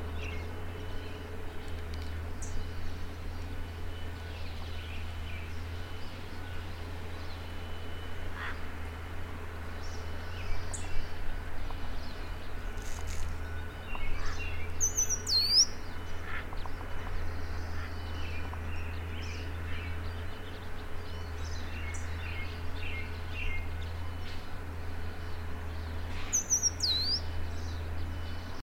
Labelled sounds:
Brown-headed Cowbird (Molothrus ater)
- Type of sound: song